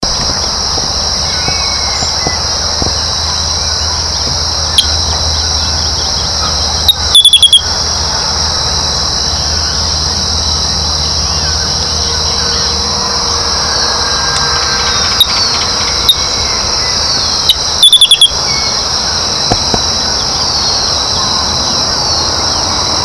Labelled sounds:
Grey-breasted Crake (Laterallus exilis)
- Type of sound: call
- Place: Grecia, Alajuela, Costa Rica
- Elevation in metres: 480
- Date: 2016-02-20 07:00
- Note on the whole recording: Car noise at end. One of several calling from large area of tall, wet grass